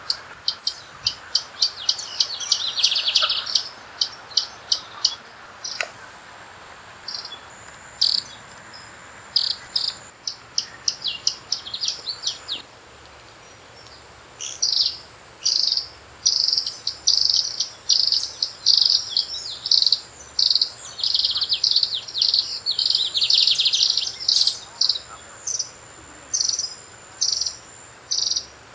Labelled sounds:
Common Tody-Flycatcher (Todirostrum cinereum)
- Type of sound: song
- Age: adult
- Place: Taquaral de Goiás, Taquaral de Goiás, Goiás, Brazil
- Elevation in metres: 750
- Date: 2022-01-05 12:25